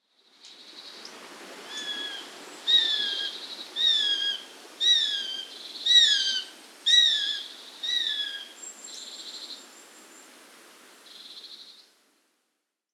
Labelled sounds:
Eurasian Sparrowhawk (Accipiter nisus)
- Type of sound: call
- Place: Serranía de Ronda (near Parauta), Málaga, Andalucía, Spain
- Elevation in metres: 1200
- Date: 2016-03-24 09:00